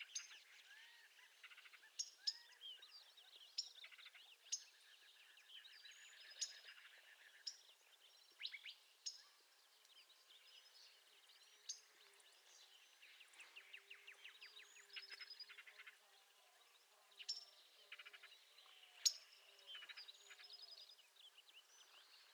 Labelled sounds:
Curve-billed Thrasher (Toxostoma curvirostre)
- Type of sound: call